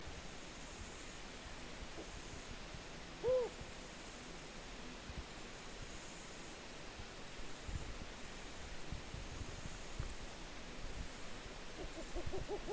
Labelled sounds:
Rufous-banded Owl (Strix albitarsis)
- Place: RN La Romera. Sabaneta. Antioquia, Colombia
- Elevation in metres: 1950
- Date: 2010-01-06 5:25